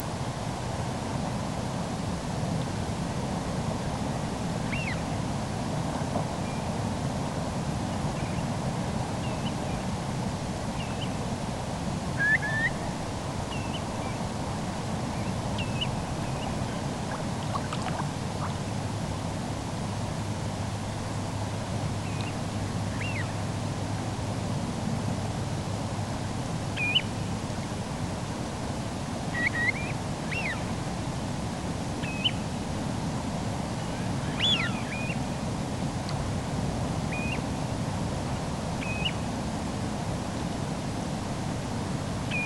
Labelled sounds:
Common Ringed Plover (Charadrius hiaticula)
- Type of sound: nocturnal flight call
- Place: Ireland (near Ballyvoge), Cork, County Cork, Ireland
- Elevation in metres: 50
- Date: 2021-09-24 02:30